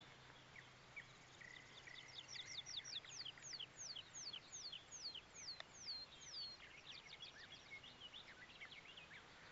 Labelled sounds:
Tree Pipit (Anthus trivialis)
- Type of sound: song
- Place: Poretskiy rayon, Chuvashia, Russian Federation
- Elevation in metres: 80
- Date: 2013-06-09 08:00